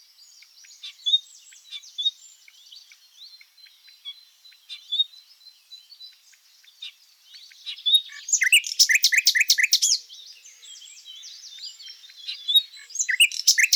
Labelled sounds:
Common Nightingale (Luscinia megarhynchos)
- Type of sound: song